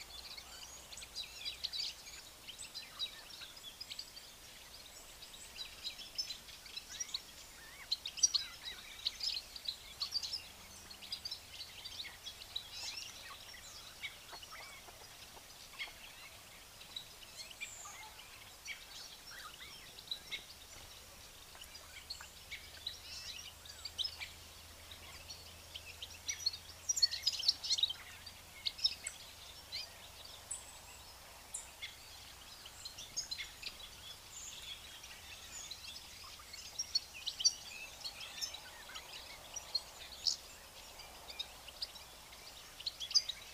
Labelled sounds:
Redwing (Turdus iliacus)